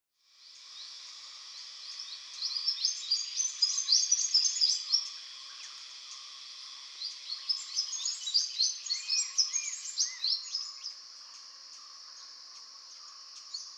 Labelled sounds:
Orange Minivet (Pericrocotus flammeus)
- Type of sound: song
- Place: Periyar Tiger Reserve--Thekkady, Idukki County, Kerala, India
- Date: 2017-04-13 9:00